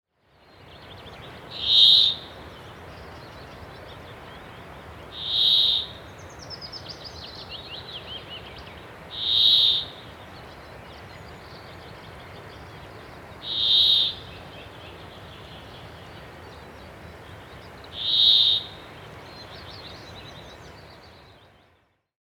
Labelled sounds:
Brambling (Fringilla montifringilla)
- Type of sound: song
- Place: Berg Municipality, Jamtland County, Sweden
- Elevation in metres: 750
- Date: 2022-06-01 04:30